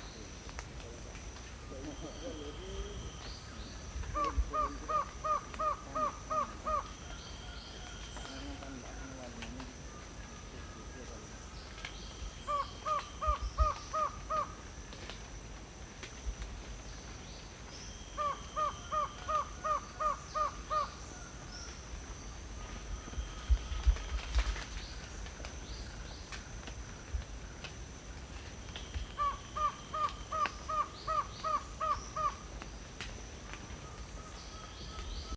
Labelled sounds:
White-shouldered Antshrike (Thamnophilus aethiops)
- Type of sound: song